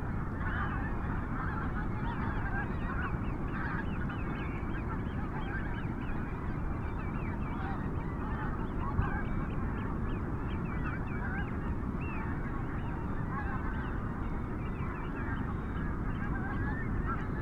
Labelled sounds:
Pink-footed Goose (Anser brachyrhynchus)